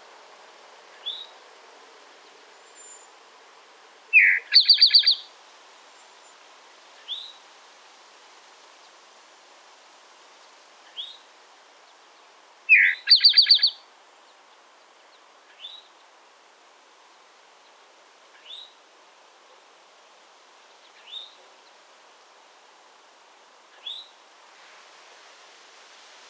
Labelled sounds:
Eastern Towhee (Pipilo erythrophthalmus)